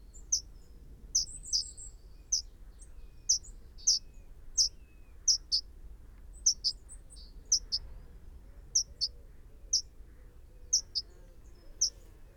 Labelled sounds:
Yellowhammer (Emberiza citrinella)
- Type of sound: call